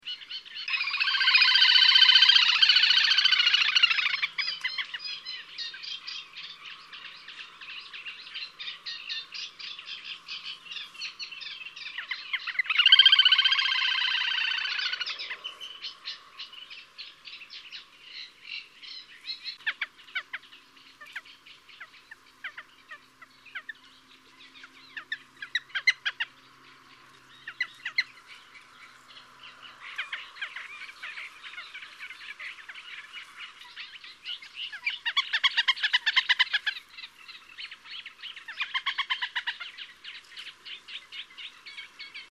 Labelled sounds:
Little Grebe (Tachybaptus ruficollis)
- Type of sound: call, song
- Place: Krogstorpsdammen, Mölltorp, Västergötland, Sweden
- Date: 2006-06-04